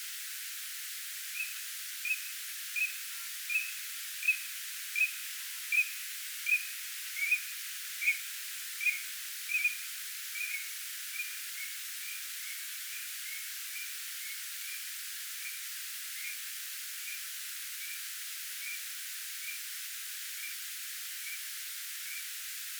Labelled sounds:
Eurasian Teal (Anas crecca)
- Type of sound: nocturnal flight call
- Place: Chanteix, Corrèze, Nouvelle-Aquitaine, France
- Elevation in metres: 400
- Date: 2020-03-29 03:19